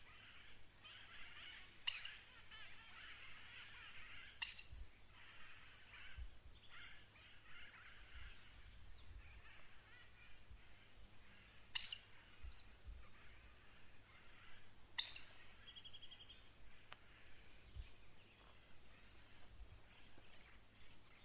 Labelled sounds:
Pale-mandibled Aracari (Pteroglossus erythropygius)
- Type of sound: call